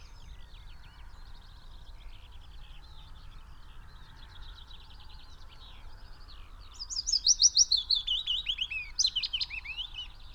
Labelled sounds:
Willow Warbler (Phylloscopus trochilus)
- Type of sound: song